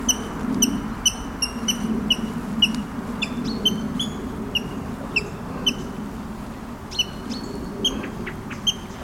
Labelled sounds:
Water Rail (Rallus aquaticus)
- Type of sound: flight call
- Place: Livry-Gargan (93), France
- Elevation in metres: 65
- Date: 2021-11-14 13:00
- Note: fait un petit saut au dessus de la végétation - autre espèce d'arrière plan pinson des arbres